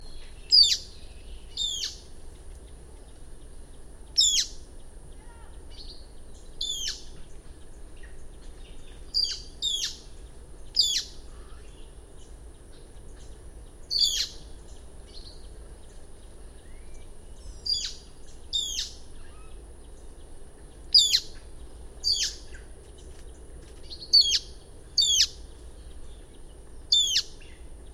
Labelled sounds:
Social Flycatcher (Myiozetetes similis)
- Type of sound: call
- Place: Rancho Isla, Papantla, Veracruz, Mexico
- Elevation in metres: 180
- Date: 2017-01-21 14:00